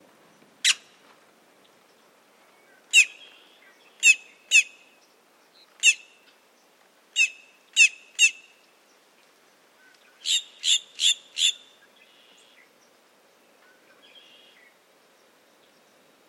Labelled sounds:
Boat-tailed Grackle (Quiscalus major)
- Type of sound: call
- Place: Pecan Island - Front Ridge Rd, United States
- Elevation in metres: 0
- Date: 2016-02-16 11:30
- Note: Calling from top of an Oak tree. High pass filter ran and amplified. Same individual as XC387122